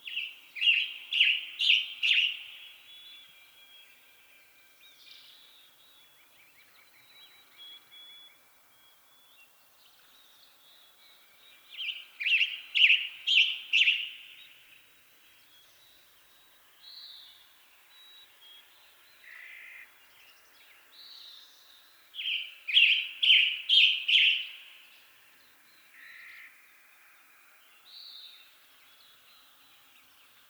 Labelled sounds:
Western Tanager (Piranga ludoviciana)
- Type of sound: song